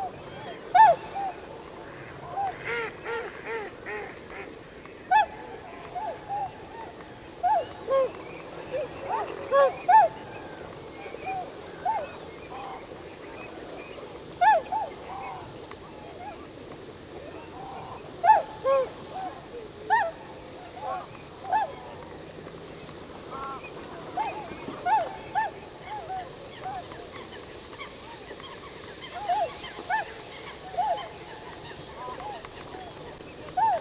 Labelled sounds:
Tundra Swan (Cygnus columbianus)
- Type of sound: call